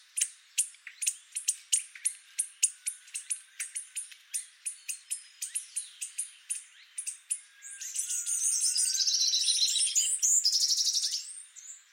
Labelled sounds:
Yellow-headed Brushfinch (Atlapetes flaviceps)
- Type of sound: song
- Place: Juntas, Tolima, Colombia
- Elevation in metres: 2000
- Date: 2016-12-28 07:00